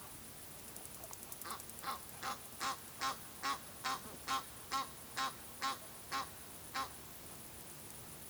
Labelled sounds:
Egyptian Goose (Alopochen aegyptiaca)
- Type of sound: call
- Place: Suedsee, Laupheim, Biberach, Tübingen, Baden-Württemberg, Germany
- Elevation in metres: 500
- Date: 2023-09-11 23:15